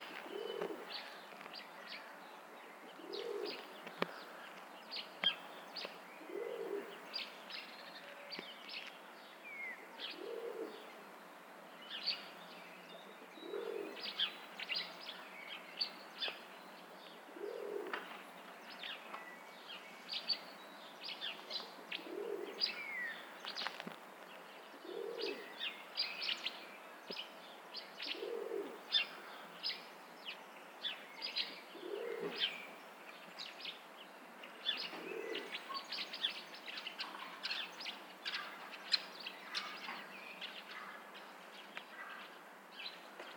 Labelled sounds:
Rock Dove (Columba livia)
- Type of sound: song
- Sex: male
- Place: Bobingen / Schwettinger -in Bayern, Germany
- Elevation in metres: 516
- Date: 2021-03-02